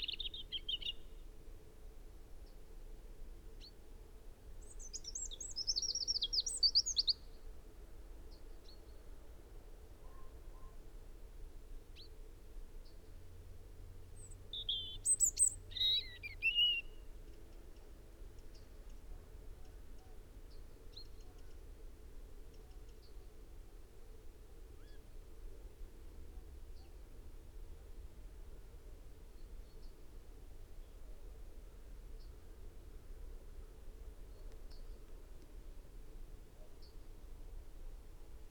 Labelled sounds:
European Robin (Erithacus rubecula)
- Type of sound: song